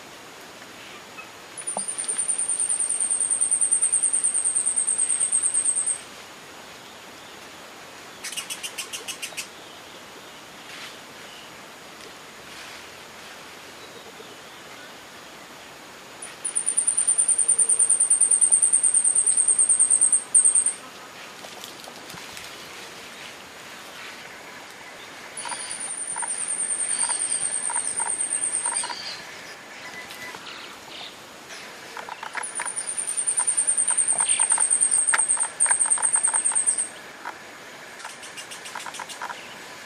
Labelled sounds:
Gilded Sapphire (Hylocharis chrysura)
- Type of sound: song
- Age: adult
- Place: Santa Rita do Novo Destino, Goiás, Chácara Jayrson, Brazil
- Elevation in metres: 500
- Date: 2022-07-28 8:46